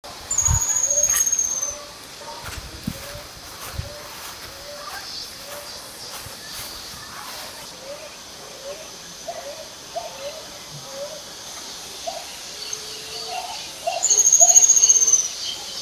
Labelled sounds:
White-wedged Piculet (Picumnus albosquamatus)
- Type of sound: song
- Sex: male
- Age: adult
- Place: Setor Samambaia, mata seca, perto da UFG-Agronomia, Goiânia-Goiás, Brazil
- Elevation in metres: 750
- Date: 2018-10-18 7:37